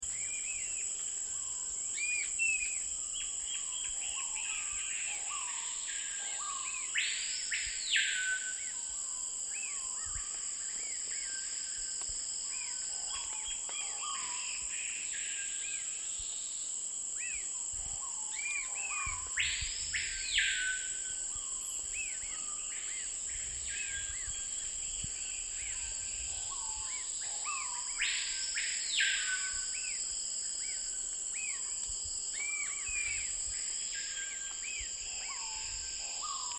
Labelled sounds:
Peruvian Warbling Antbird (Hypocnemis peruviana)
- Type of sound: song
- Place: San Lorenzo (pipeline track), Loreto, Peru
- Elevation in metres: 150
- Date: 2013-06-10